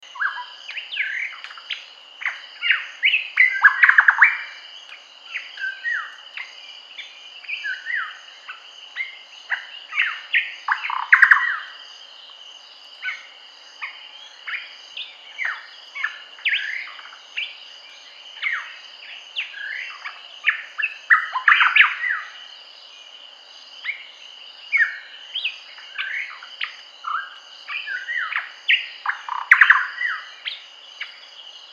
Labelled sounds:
Eastern Nicator (Nicator gularis)
- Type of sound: song
- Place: Likhubula Mission area, Mulanje, Southern Region, Malawi
- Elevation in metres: 800
- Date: 2015-12-10 05:51